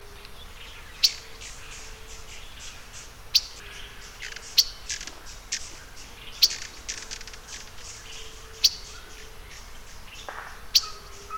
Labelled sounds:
Red-breasted Chat (Granatellus venustus)
- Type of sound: call
- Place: Pluma Hidalgo, Oaxaca, Mexico
- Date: 2001-03-14 10:00
- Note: ID certainty 80%. See forum discussion. (Archiv. tape 122 side B track 36 seq. A)